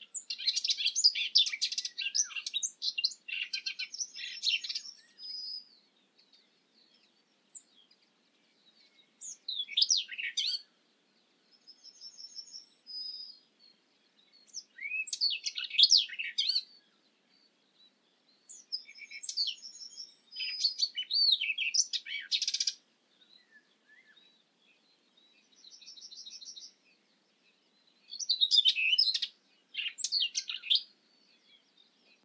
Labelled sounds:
Common Whitethroat (Curruca communis)
- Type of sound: song